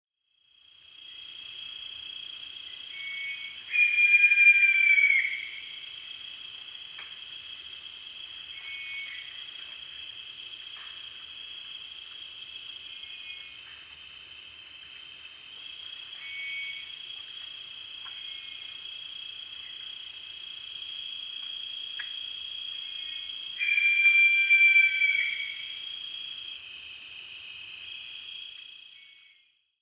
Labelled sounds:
Lesser Sooty Owl (Tyto multipunctata)
- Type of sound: song
- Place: Wooroonooran, Tablelands Regional, Queensland, Australia
- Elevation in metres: 750
- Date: 2018-08-25 22:00